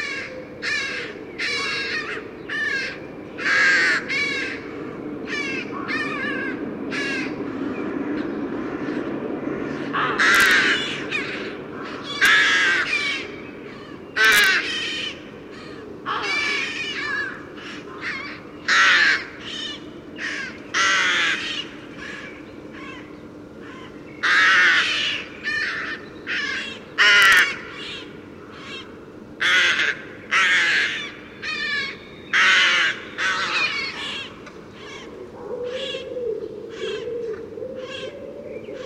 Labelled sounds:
Rook (Corvus frugilegus)